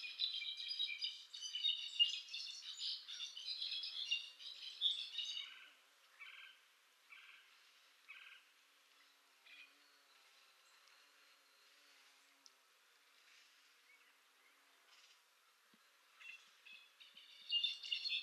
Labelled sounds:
Brown-backed Solitaire (Myadestes occidentalis)
- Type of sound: song